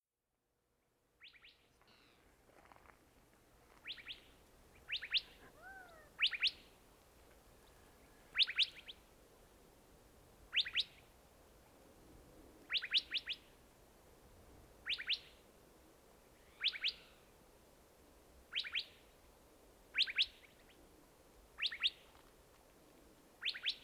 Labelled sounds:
Gambel's Quail (Callipepla gambelii)
- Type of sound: song
- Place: Cave Creek Ranch, Portal, Cochise County, Arizona, United States
- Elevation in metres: 1500
- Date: 2016-05-13 08:30
- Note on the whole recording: Common species in arid canyons with cover and scrub trees. There are no changes to this recording regarding cadence. Human artifacts have been removed